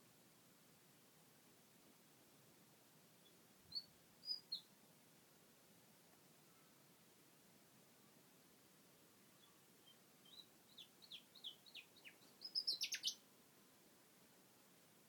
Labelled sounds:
Noisy Scrubbird (Atrichornis clamosus)
- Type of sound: song